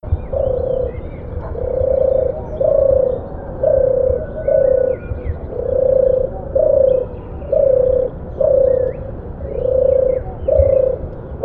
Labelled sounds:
European Turtle Dove (Streptopelia turtur)
- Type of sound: song
- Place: Sa Cabaneta, Illes Balears, Spain
- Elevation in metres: 90
- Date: 2020-05-30 06:57